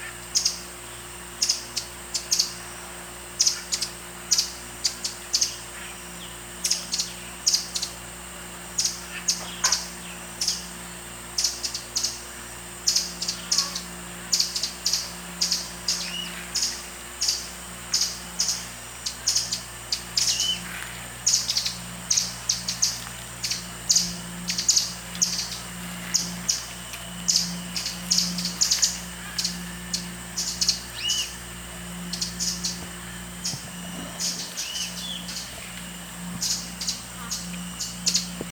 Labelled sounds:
Black-throated Antbird (Myrmophylax atrothorax)
- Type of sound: call